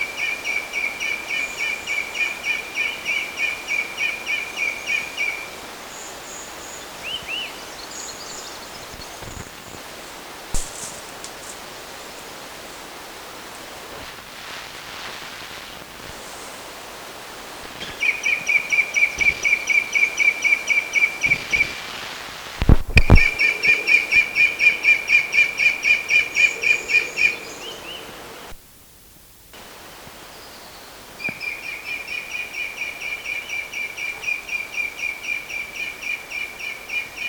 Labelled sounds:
Madagascar Wood Rail (Mentocrex kioloides)
- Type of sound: song